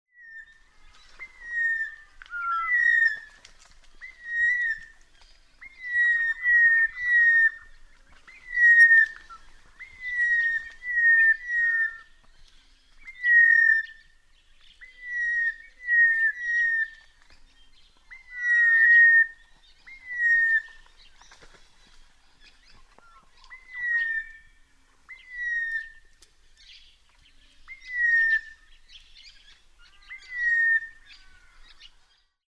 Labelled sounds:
White-winged Chough (Corcorax melanorhamphos)
- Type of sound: call
- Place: Patchewollock Bushland Reserve, Victoria, Australia
- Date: 2023-10-18 07:00